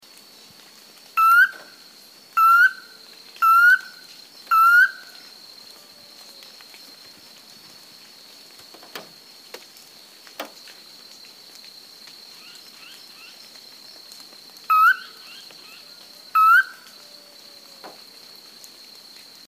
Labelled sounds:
Short-tailed Nighthawk (Lurocalis semitorquatus)
- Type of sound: call
- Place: Coromandel, Minas Gerais, Brazil
- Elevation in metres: 800
- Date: 2011-12-17 05:04